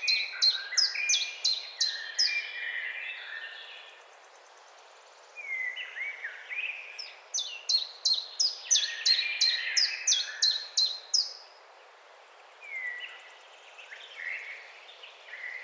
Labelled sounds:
Common Chiffchaff (Phylloscopus collybita)
- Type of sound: song